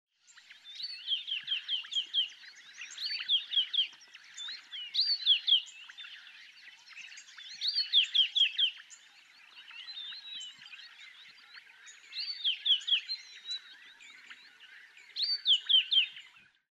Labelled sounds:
White-browed Scrub Robin (Cercotrichas leucophrys)
- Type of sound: song
- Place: South of Yabello, Ethiopia
- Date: 2015-12-15 7:00